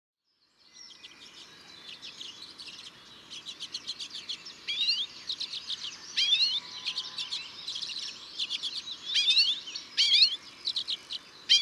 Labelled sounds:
Lesser Redpoll (Acanthis cabaret)
- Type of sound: call
- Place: Drongengoedbos, Ursel, Oost-Vlaanderen, Belgium
- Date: 2011-04-23